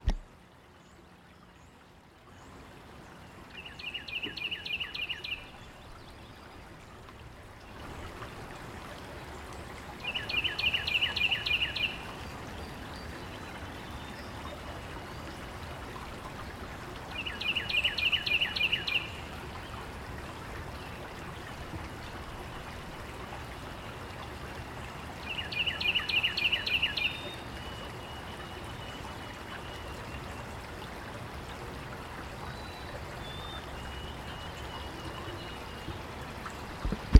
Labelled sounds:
Carolina Wren (Thryothorus ludovicianus)
- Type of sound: song
- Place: Freehold, Monmouth County, New Jersey, United States
- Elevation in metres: 50
- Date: 2019-04-23 10:00
- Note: Quadruplet Series